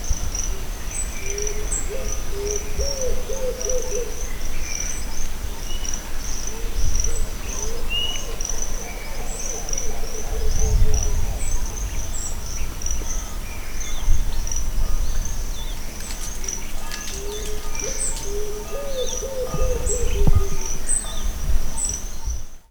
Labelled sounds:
Eastern Bronze-naped Pigeon (Columba delegorguei)
- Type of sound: song
- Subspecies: delegorguei
- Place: Seldomseen, Vumba, Zimbabwe
- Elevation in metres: 1600
- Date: 2018-12-03 10:00